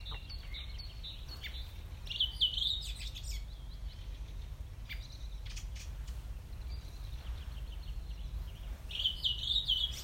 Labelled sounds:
Redwing (Turdus iliacus)
- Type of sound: song
- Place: Oslo, Oslo kommune, Oslo, Norway
- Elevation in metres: 140
- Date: 2024-04-27 18:30